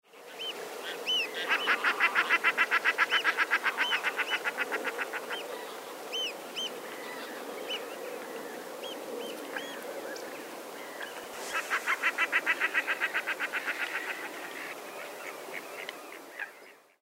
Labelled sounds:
Common Shelduck (Tadorna tadorna)
- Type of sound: call
- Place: Buytenpark, Zoetermeer, ZH, Netherlands
- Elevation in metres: -5
- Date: 2011-03-14 11:05
- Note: Calls by female. Same pair as XC91366. [52.075, 4.451]